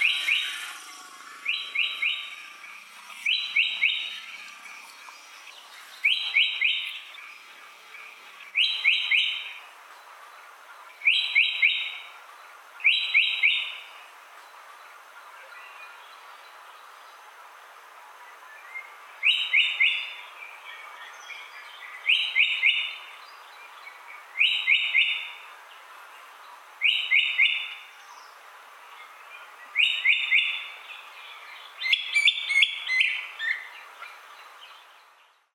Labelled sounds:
Dusky Long-tailed Cuckoo (Cercococcyx mechowi)